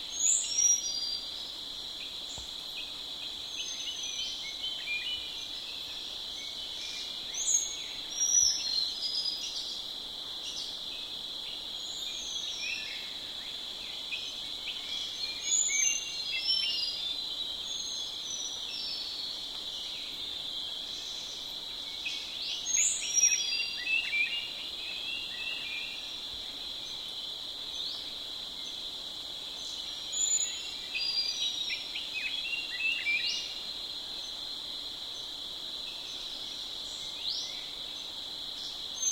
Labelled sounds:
White-throated Jungle Flycatcher (Vauriella albigularis)
- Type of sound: song